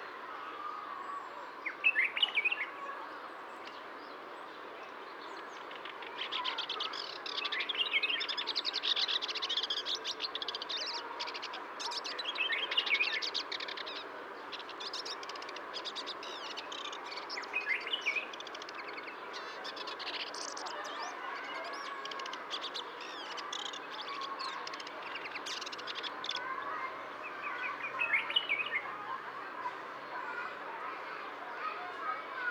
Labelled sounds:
Sykes's Warbler (Iduna rama)
- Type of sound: song